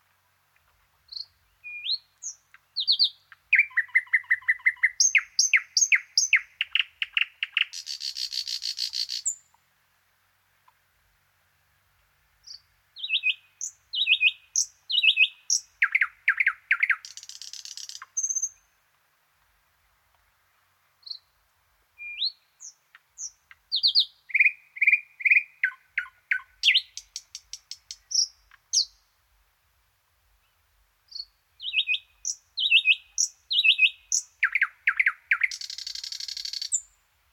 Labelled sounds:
Thrush Nightingale (Luscinia luscinia)
- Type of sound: song